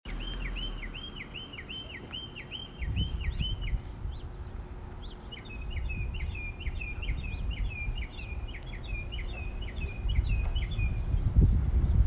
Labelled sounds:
Northern Mockingbird (Mimus polyglottos)
- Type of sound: imitation, song
- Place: Magnolia Blvd, Long Beach, New York, United States
- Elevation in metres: 1
- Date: 2020-05-05 11:54
- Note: Recorded by Katie Peyton using the ChirpOMatic app from iSpiny. A sequence of recordings of the same bird: XC554499, XC554501, XC554502, XC554503 and XC554505